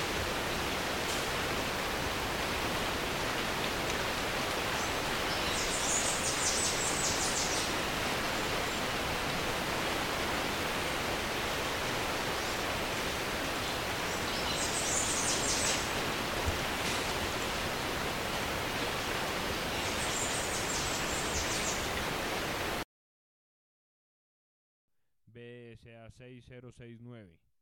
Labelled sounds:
Palm Tanager (Thraupis palmarum)